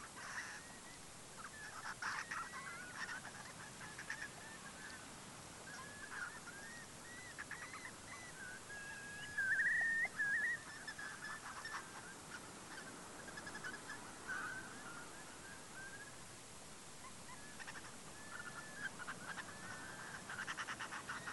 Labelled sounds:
Eurasian Whimbrel (Numenius phaeopus)
- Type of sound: chatter